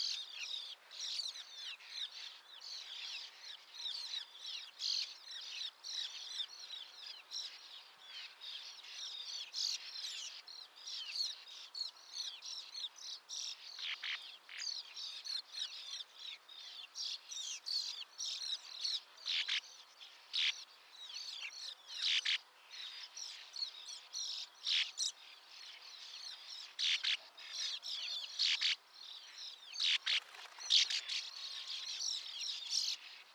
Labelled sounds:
Sand Martin (Riparia riparia)
- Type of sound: begging call, call
- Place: Antoing, Hainaut, Région wallonne, Belgium
- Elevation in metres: 40
- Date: 2015-06-24 07:00